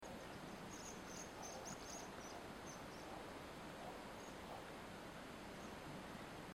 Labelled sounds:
Blue-winged Parrot (Neophema chrysostoma)
- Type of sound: flight call
- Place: Anglesea, Victoria, Australia
- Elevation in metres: 40
- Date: 2015-10-24 16:00